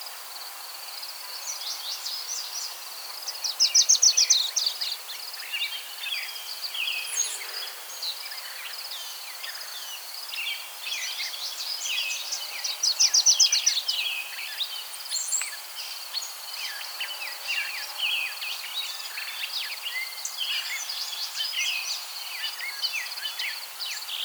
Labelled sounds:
Wilson's Warbler (Cardellina pusilla)